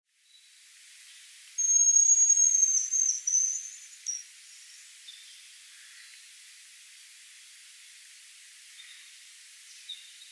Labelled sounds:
Hazel Grouse (Tetrastes bonasia)
- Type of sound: song
- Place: Madonas novads, Vidzeme, Latvia
- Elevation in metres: 100
- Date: 2017-04-01 10:35
- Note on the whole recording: Amplified Recorded from webcam Lesser spotted eagle (Mazais erglis) 2 Madonas novads, Vidzeme, Latvia